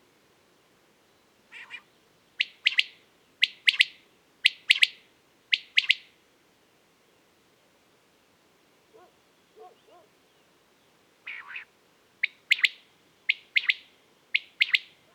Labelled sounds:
Common Quail (Coturnix coturnix)
- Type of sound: song
- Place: Valles pagasts, Latvia
- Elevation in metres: 50
- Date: 2006-07-16 03:59